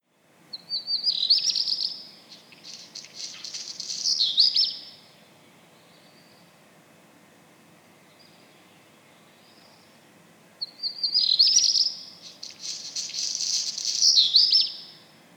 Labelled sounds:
Black Redstart (Phoenicurus ochruros)
- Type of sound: song
- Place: Cordes-sur-Ciel, Tarn, Occitanie, France
- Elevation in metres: 280
- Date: 2020-04-12 06:45